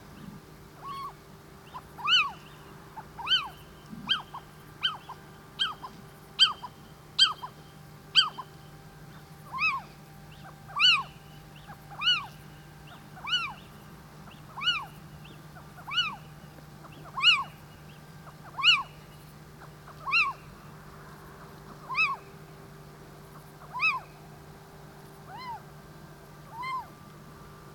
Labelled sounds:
Little Owl (Athene noctua)
- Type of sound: song
- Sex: male
- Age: adult
- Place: Coudray, Mayenne, Pays de la Loire, France
- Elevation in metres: 70
- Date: 2021-08-27 00:30